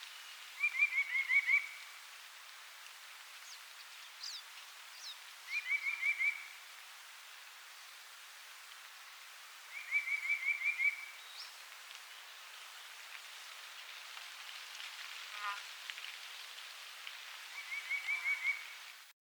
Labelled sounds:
White-breasted Nuthatch (Sitta carolinensis)
- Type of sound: song